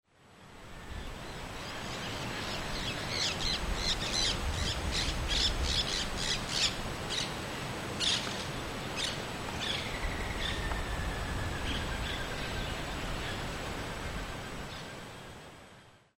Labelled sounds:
Olive-throated Parakeet (Eupsittula nana)
- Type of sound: call
- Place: Zona de Amortiguamiento, PN Pico Bonito, Sector Sur, Yoro, Honduras
- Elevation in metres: 950
- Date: 2012-06-03 11:00